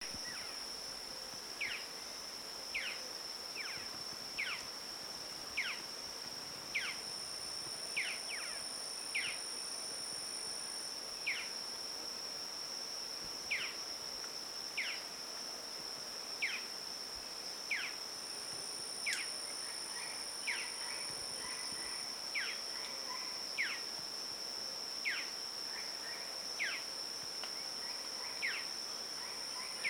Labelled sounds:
Cherrie's Antwren (Myrmotherula cherriei)
- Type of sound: call
- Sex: female, male
- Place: Sistemas de Trilhas do PPBio, Parque Nacional do Viruá, Caracaraí, Roraima, Brazil
- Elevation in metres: 80
- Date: 2018-03-19 06:30